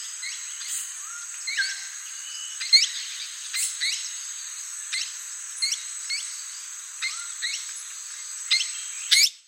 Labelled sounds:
Saffron-headed Parrot (Pyrilia pyrilia)
- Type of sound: call
- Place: San Francisco, Antioquia (Reserva Río Claro), Colombia
- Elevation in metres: 320
- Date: 2017-01-01 15:30